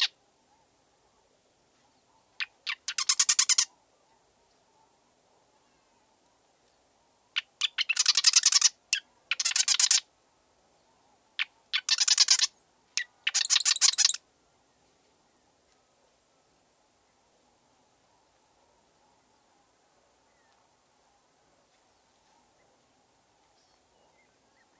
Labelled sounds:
Marsh Wren (Cistothorus palustris)
- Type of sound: song